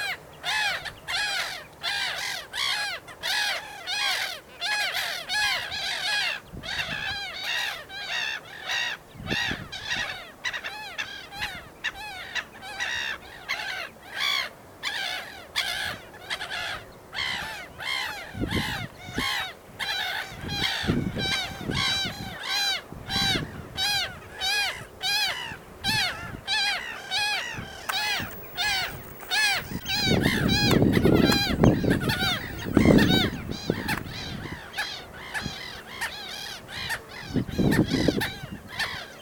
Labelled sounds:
Black-headed Gull (Chroicocephalus ridibundus)
- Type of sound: call